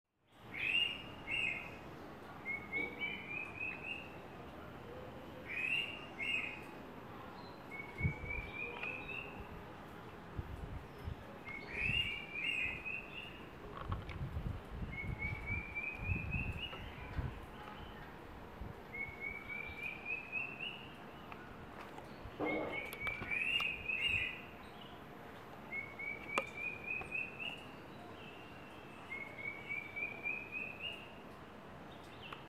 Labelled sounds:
Indian Pitta (Pitta brachyura)
- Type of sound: call, song
- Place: Bardez (near Penha de França), North Goa, Goa, India
- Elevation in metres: 40
- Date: 2019-07-07 08:57